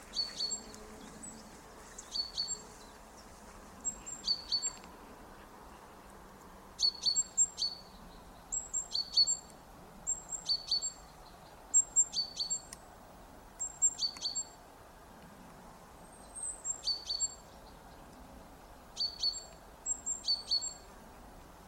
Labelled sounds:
Great Tit (Parus major)
- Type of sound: call
- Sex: male
- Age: adult
- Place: Pinhal da Gelfa (near Vila Praia de Âncora), Caminha, Viana do Castelo, Portugal
- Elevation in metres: 10
- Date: 2023-02-19 10:41